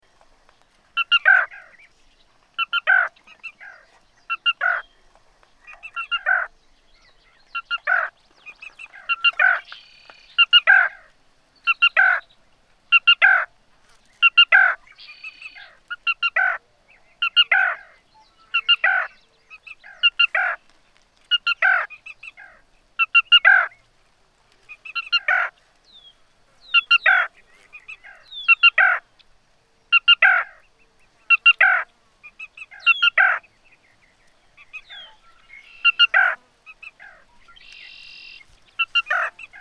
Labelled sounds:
Black Rail (Laterallus jamaicensis)
- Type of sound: song
- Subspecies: jamaicensis
- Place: Fort Lyon Marshes, Bent Co., Colorado, United States
- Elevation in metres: 1170
- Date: 2012-05-05 10:50
- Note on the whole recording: natural vocalization from an unseen bird in a dense cattail marsh